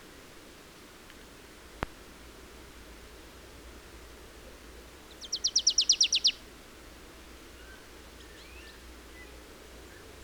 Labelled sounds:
Marsh Tit (Poecile palustris)
- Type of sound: song